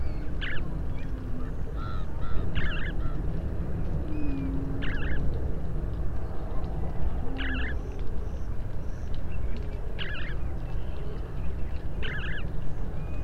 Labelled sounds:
Grey Hypocolius (Hypocolius ampelinus)
- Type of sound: call, song
- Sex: female
- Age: adult
- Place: Amreli (near Chanch), Gujarat, India
- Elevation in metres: 40
- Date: 2024-03-14 07:00